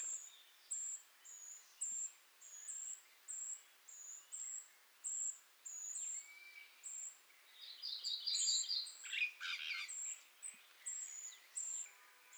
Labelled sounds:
Brown Creeper (Certhia americana)
- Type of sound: call